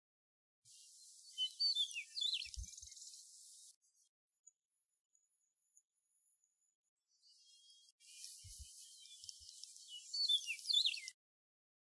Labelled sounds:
Eastern Meadowlark (Sturnella magna)
- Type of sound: song
- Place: Sesquile, Cundinamarca, Colombia
- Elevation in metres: 3100
- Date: 2013-01-26 15:30